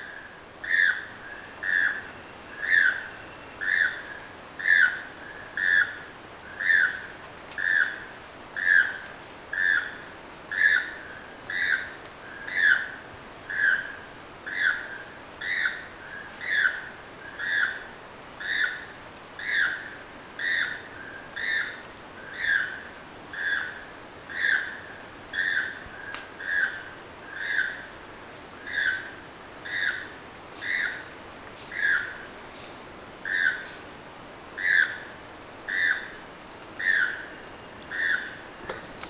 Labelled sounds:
Choco Toucan (Ramphastos brevis)
- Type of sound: song